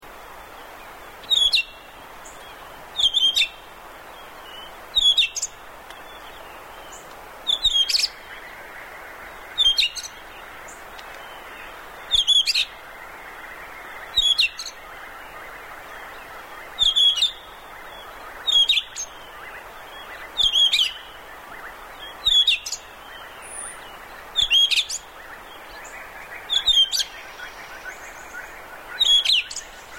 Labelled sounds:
Glossy-black Thrush (Turdus serranus)
- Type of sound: song
- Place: Bolivia Aguirre - Incachaca; third camp, Cochabamba, Bolivia
- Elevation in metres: 2900
- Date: 1994-11-24 6:30